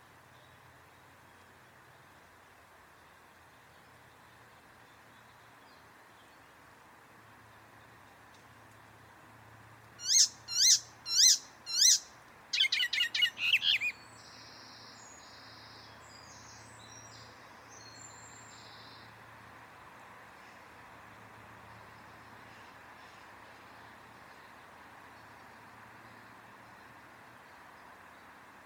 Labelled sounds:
Icterine Warbler (Hippolais icterina)
- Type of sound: song